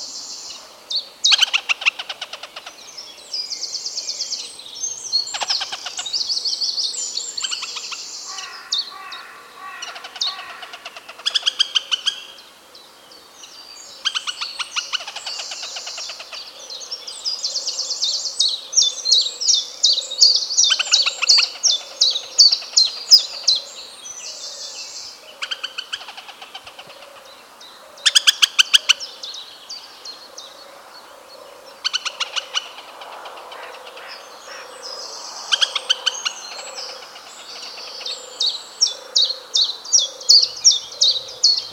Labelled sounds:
Hen Harrier (Circus cyaneus)
- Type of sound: alarm call